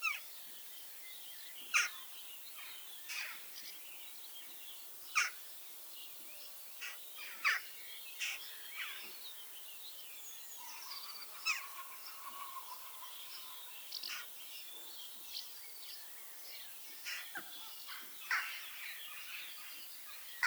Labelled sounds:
Western Jackdaw (Coloeus monedula)